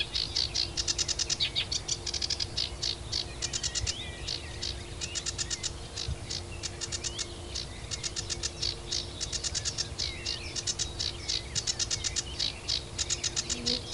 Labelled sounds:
Sedge Warbler (Acrocephalus schoenobaenus)
- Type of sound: song